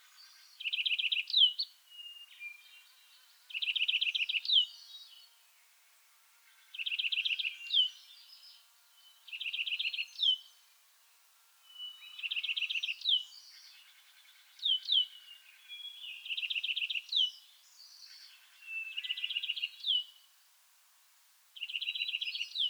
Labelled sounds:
Olive Warbler (Peucedramus taeniatus)
- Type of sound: dawn song